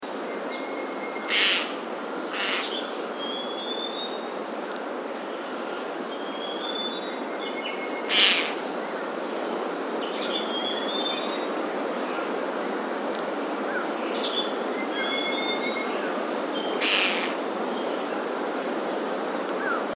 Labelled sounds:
Chestnut-bellied Rock Thrush (Monticola rufiventris)
- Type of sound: call
- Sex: male
- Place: Mishmi, rd up to Muyudia c1500-1700m, Arunachal Pradesh, India
- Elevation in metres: 1500
- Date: 2013-04-09 15:00